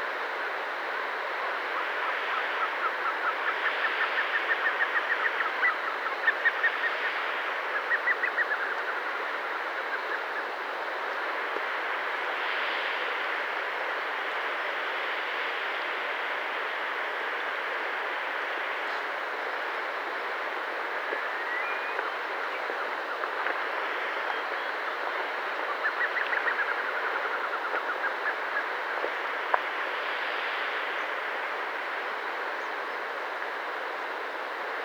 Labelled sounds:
Caucasian Snowcock (Tetraogallus caucasicus)